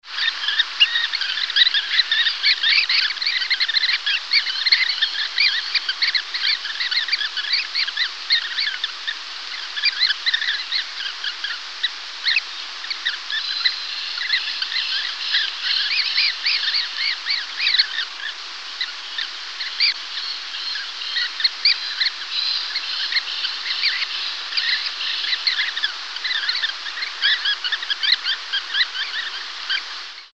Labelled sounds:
Red Phalarope (Phalaropus fulicarius)
- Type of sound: call
- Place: PN Lago Puelo, Chubut, Argentina